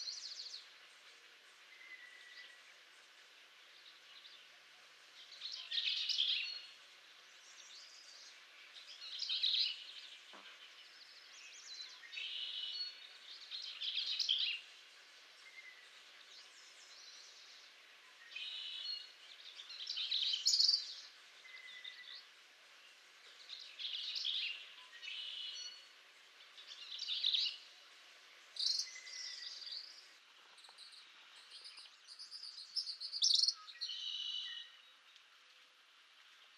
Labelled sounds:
Tropical Kingbird (Tyrannus melancholicus)
- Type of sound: call